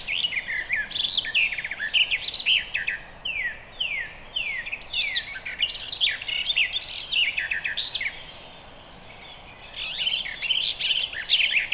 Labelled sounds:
Garden Warbler (Sylvia borin)
- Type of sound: song